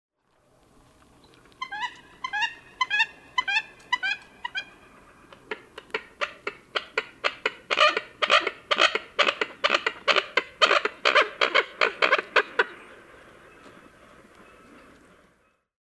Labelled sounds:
American Coot (Fulica americana)
- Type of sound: call
- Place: Peña Blanca Lake, Arizona, United States
- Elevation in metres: 1200
- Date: 2017-12-27 09:16